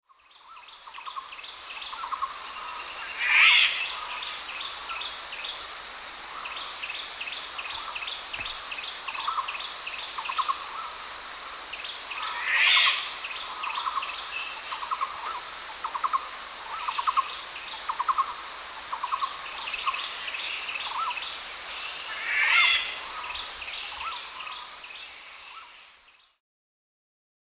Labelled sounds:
Maroon Oriole (Oriolus traillii)
- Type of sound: song
- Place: Deo Nui San, Vietnam
- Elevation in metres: 1300